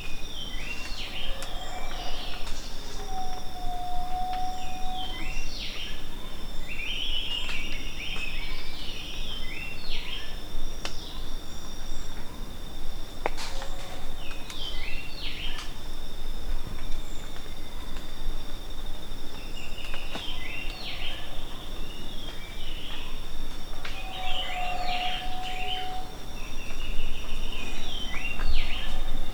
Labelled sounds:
Slaty-breasted Tinamou (Crypturellus boucardi)
- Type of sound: song
- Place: Pooks Hill Lodge (near Springfield), Cayo District, Belize
- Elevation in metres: 90
- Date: 2023-04-21 07:02